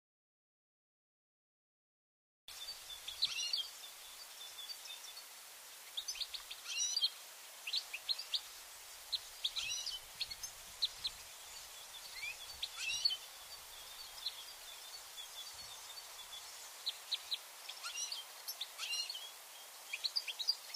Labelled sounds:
European Goldfinch (Carduelis carduelis)